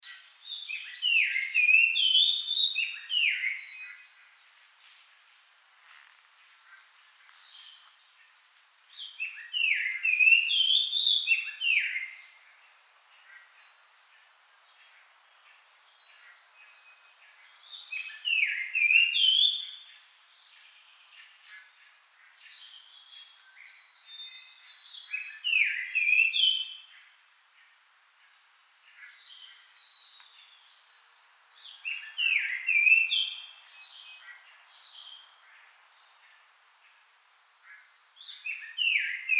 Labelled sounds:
Nava's Wren (Hylorchilus navai)
- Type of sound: song
- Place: Reserva de la Biosfera Selva el Ocote, Chiapas, Mexico
- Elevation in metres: 800
- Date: 2015-03-20 09:58